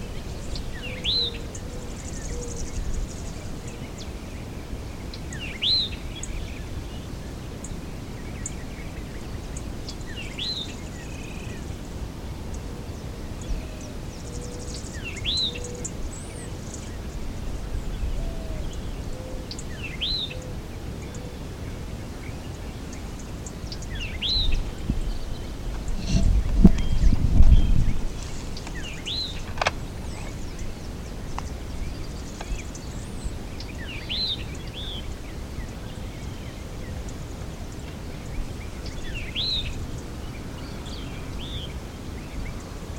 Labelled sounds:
White-eyed Vireo (Vireo griseus)
- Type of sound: song